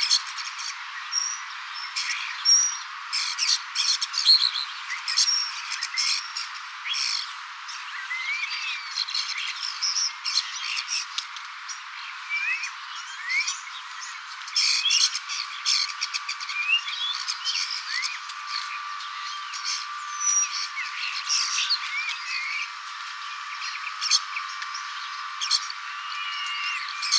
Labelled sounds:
Common Starling (Sturnus vulgaris)
- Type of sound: call